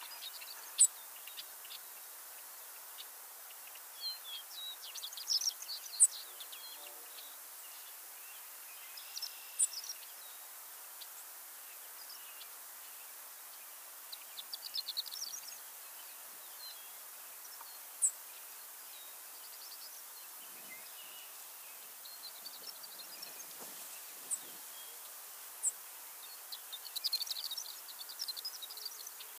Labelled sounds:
Savannah Sparrow (Passerculus sandwichensis)
- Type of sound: flight call
- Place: Prairie Green, Kane County, Illinois, United States
- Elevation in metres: 220
- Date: 2016-04-07 07:30